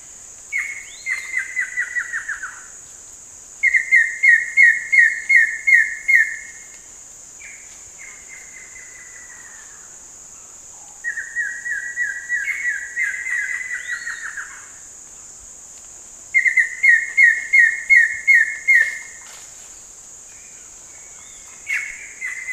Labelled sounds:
Goeldi's Antbird (Percnostola goeldii)